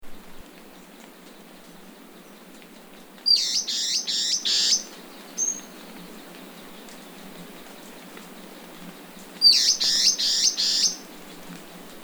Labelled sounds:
Rufous-tailed Antbird (Drymophila genei)
- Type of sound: song
- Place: Serra do Lopo, Extrema, Minas Gerais State, Brazil
- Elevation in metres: 1600
- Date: 2013-03-30 09:00